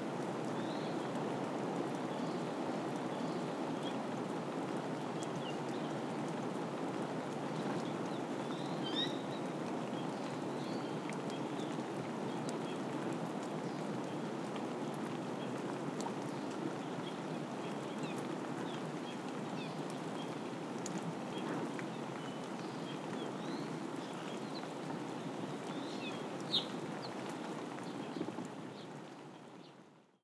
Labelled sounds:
Iiwi (Drepanis coccinea)
- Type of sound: call